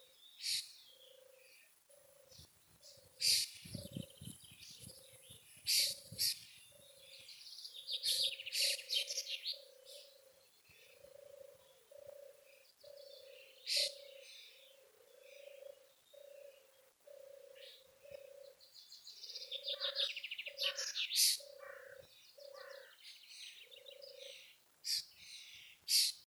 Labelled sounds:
European Turtle Dove (Streptopelia turtur)
- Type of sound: song